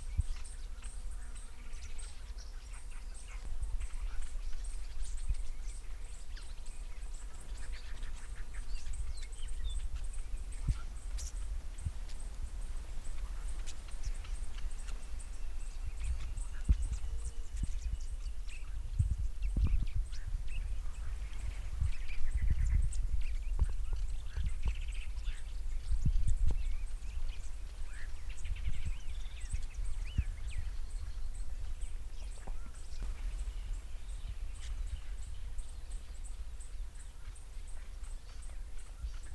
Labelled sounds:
Sulphur-throated Finch (Sicalis taczanowskii)
- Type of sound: call